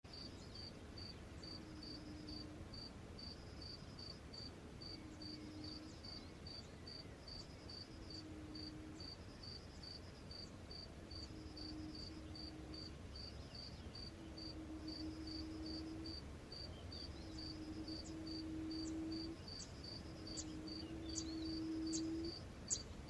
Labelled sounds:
Common Buttonquail (Turnix sylvaticus)
- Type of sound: song
- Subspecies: sylvaticus
- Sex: female
- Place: sidi moussa-oualidia, el jadida, marruecos, Morocco
- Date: 2017-06-21
- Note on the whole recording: Sesión de canto 4 de la que vendremos a llamar hembra segunda. En la parcela donde grabé el día 21 de junio se dio la atípica circunstancia de que había dos hembras de torillo cantando a la vez pues sus territorios eran anexos el uno al otro. Ignoro si cuando las poblaciones de esta especie estaban sanas esa situación era o no más frecuente, pero a día de hoy no lo es en absoluto. Coloqué dos grabadoras intentando que cada uno de los aparatos coincidieran cerca del cantadero de cada uno de los ejemplares. La hembra segunda se mostraba mucho menos activa cantando que la primera y su voz era más aguda con llamadas más cortas pero en estrofas más largas. En alguna ocasión se escucha a la otra hembra respondiendo en la lejanía. Por desgracia hay motores de gasolina cercanos que los lugareños utilizan para accionar bombas de agua con las que regar sus parcelas de cultivo, pero el audio tiene el suficiente interés ornitológico como para subirlo a la web aun con un fuerte filtraje el cual, por otra parte, no parece afectar al canto demasiado debido a su concreto rango de frecuencia sonora. El torillo andaluz tiene una interesante inversión en los papeles sexuales poco frecuente en las aves, ya que la hembra, que es más colorida y casi un tercio mayor que el macho, canta y defiende el territorio mientras que él es quien incuba y cuida de los polluelos